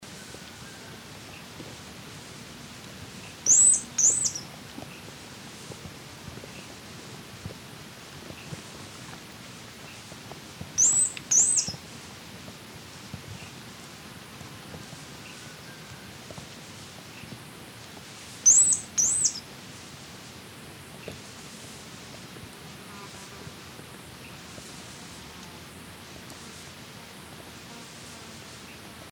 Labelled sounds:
Tawny-rumped Tyrannulet (Phyllomyias uropygialis)
- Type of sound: song
- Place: Azuay: upper Yunguilla Valley, Ecuador
- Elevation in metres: 2600
- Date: 1998-11-13 07:21